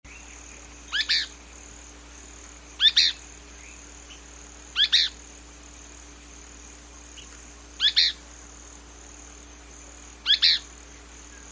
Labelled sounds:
Pale-breasted Spinetail (Synallaxis albescens)
- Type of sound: song
- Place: RNA El Paujil, Serrania de las Quinchas, Santander, Colombia
- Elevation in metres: 220
- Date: 2007-04-25